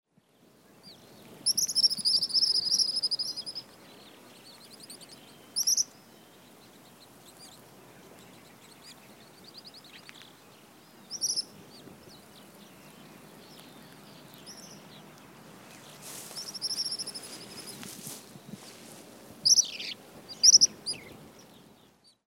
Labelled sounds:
Tropical Kingbird (Tyrannus melancholicus)
- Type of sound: call, song
- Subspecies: melancholicus
- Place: Casitas, Jambelí, El Oro, Ecuador
- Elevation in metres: 0
- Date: 2015-11-05 10:00